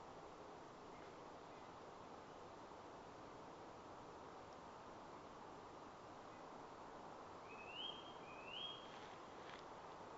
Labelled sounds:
Eurasian Nuthatch (Sitta europaea)
- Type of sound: song